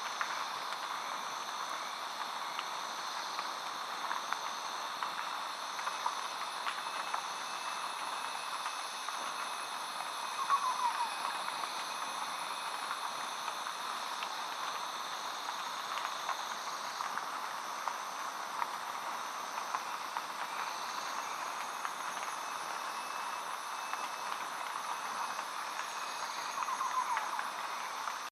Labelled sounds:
Philippine Trogon (Harpactes ardens)
- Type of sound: song